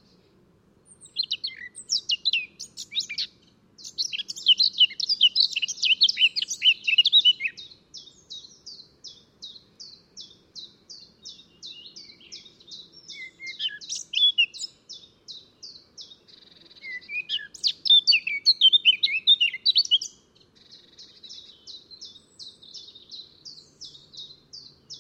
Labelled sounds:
Eurasian Blackcap (Sylvia atricapilla)
- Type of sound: song